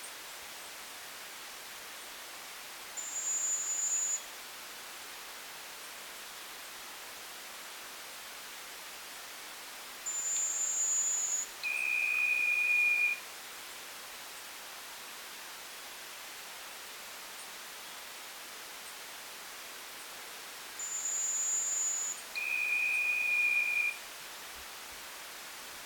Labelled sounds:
Paramo Seedeater (Catamenia homochroa)
- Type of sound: song